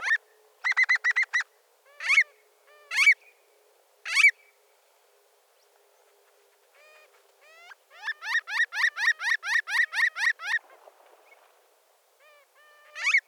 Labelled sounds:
Andean Flicker (Colaptes rupicola)